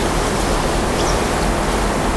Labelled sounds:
Western Yellow Wagtail (Motacilla flava)
- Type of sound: call
- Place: Grenå Harbour, Norddjurs Municipality, Central Denmark Region, Denmark
- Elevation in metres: 0
- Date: 2021-10-17 17:30